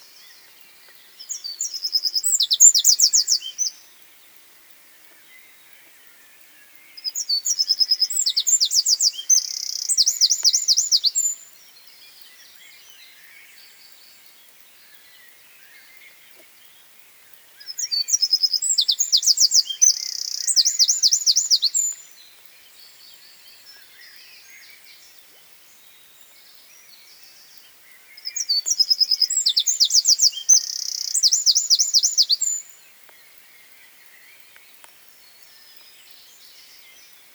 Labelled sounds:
Eurasian Wren (Troglodytes troglodytes)
- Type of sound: song
- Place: Gif-sur-Yvette, Essonne, Île-de-France, France
- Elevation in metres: 70
- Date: 2020-06-21 20:00
- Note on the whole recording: Sound trap